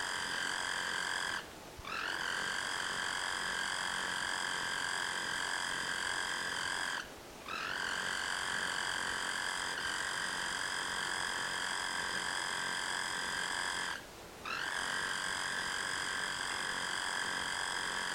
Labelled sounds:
Black-throated Tody-Tyrant (Hemitriccus granadensis)
- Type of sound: song